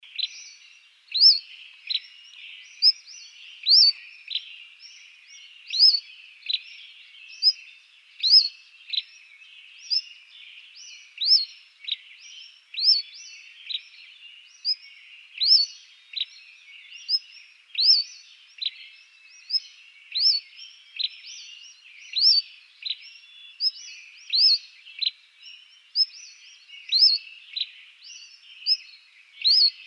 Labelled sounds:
Cordilleran Flycatcher (Empidonax occidentalis)
- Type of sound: dawn song
- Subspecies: hellmayri
- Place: Heliograph Peak, Pinaleno Mtns, Graham County, Arizona, United States
- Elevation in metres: 2700
- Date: 2015-06-04 04:39
- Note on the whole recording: not seen; Individual No2 from high in conifers near Nos 1, 3